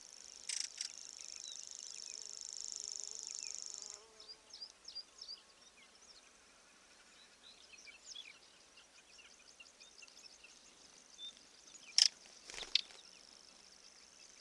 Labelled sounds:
Mistle Thrush (Turdus viscivorus)
- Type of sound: alarm call
- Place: Lawki Swamp, Biebrza NP, Gm. Trzcianne, moniecki, podlaskie, Poland
- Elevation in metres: 100
- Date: 2020-06-22 7:20